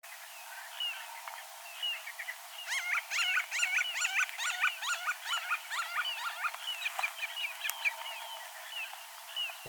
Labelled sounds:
White-tailed Lapwing (Vanellus leucurus)
- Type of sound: call
- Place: Kazaly District, Kyzylorda Province, Kazakhstan
- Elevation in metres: 90
- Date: 2014-05-16 05:00